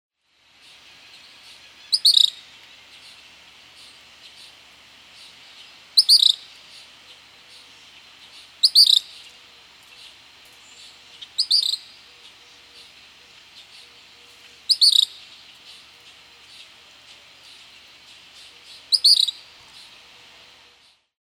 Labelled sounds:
Grey Kingbird (Tyrannus dominicensis)
- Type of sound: call
- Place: Tavernier Towne II Shopping Center, Monroe County, Florida, United States
- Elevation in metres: 0
- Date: 2014-07-05 06:52
- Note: in grocery store parking lot